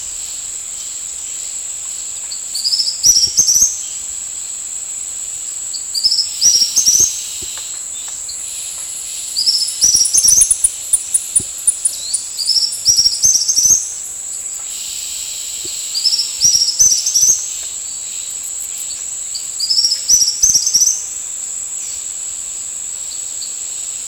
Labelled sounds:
Tropical Kingbird (Tyrannus melancholicus)
- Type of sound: song